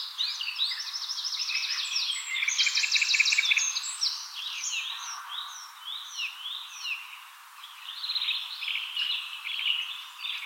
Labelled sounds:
Song Thrush (Turdus philomelos)
- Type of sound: song